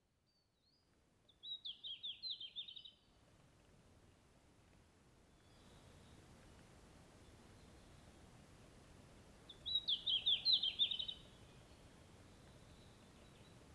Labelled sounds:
Red-flanked Bluetail (Tarsiger cyanurus)
- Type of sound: song
- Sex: male
- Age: adult
- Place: Suorsapakka Nature Reserve, Pajala Municipality, Norrbottens län, Sweden
- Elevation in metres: 280
- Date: 2022-06-20 05:00
- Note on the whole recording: No filtering!